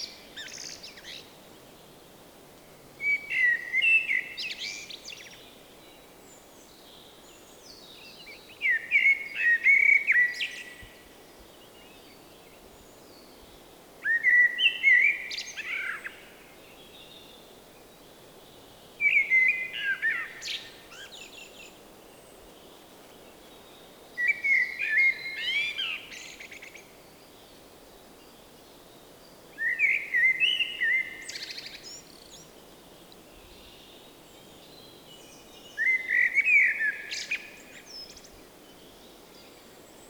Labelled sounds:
Common Blackbird (Turdus merula)
- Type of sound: song